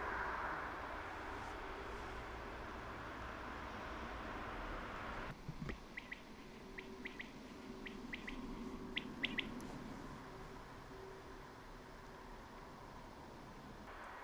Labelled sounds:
Common Quail (Coturnix coturnix)
- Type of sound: song